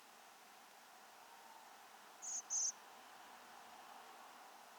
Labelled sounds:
Common Blackbird (Turdus merula)
- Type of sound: nocturnal flight call
- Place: Panazol, Haute-Vienne, Nouvelle-Aquitaine, France
- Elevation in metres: 300
- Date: 2020-10-19 00:26